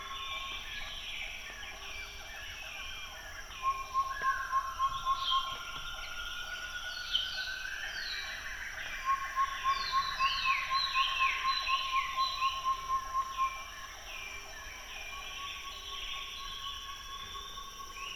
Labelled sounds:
Black-throated Babbler (Stachyris nigricollis)
- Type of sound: song